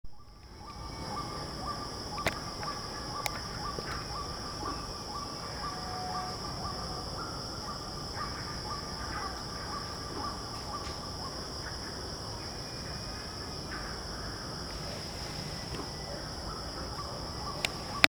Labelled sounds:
White-breasted Waterhen (Amaurornis phoenicurus)
- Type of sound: call
- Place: Guangzhou Shi, Guangdong Sheng, China
- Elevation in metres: 50
- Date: 2017-05-15 22:30
- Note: I am not sure if this call is a bird or insect or amphibian. If not a bird please disregard and apologies. I hear it only at night by a large pond and have had no luck in discovering the source